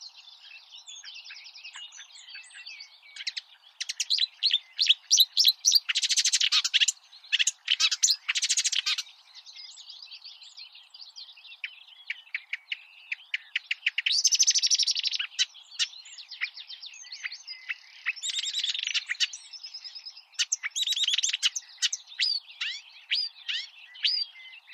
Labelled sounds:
Marsh Warbler (Acrocephalus palustris)
- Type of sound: song